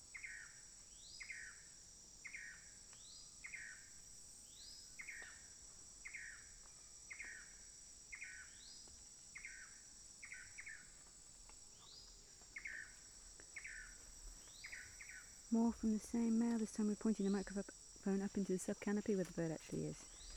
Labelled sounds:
Blue-backed Manakin (Chiroxiphia pareola)
- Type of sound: call